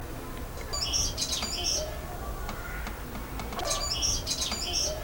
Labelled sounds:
Common Waxbill (Estrilda astrild)
- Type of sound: song
- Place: Nova Veneza, Nova Veneza, Santa Catarina, Santa Catarina, Brazil
- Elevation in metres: 60
- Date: 2013-03-24 17:00